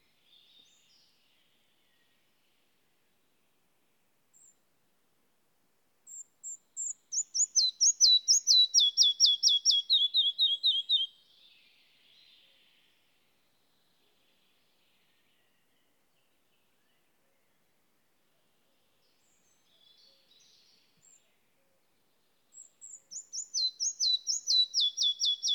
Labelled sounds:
Red-breasted Flycatcher (Ficedula parva)
- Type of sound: song